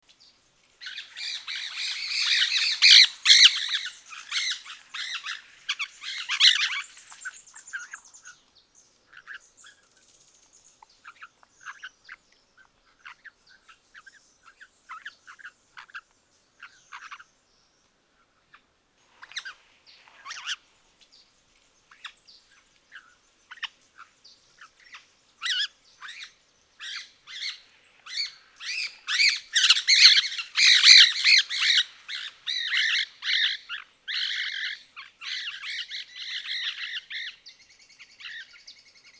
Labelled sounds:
Santa Marta Parakeet (Pyrrhura viridicata)
- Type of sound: call
- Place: San Lorenzo Ridge, Santa Marta Mountains, Colombia
- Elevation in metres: 2600
- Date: 2014-01-15 06:20
- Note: natural vocalization; calls from a flock of 25 or so birds flushing out of a tall eucalytpus tree, first in one group, and then another